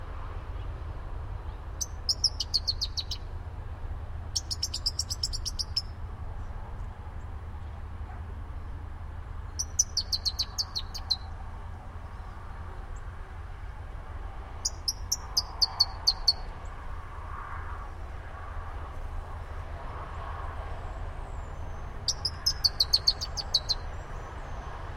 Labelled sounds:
Pyrrhuloxia (Cardinalis sinuatus)
- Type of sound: song
- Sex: male
- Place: La picota jardin de piedra venta de tequila artesanal Ciudad Victoria, Tamaulipas, Mexico
- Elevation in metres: 220
- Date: 2016-03-29 14:30